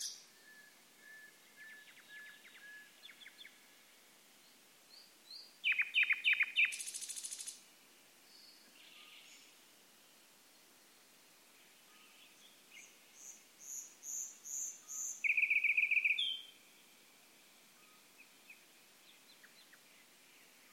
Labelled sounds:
Common Nightingale (Luscinia megarhynchos)
- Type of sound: song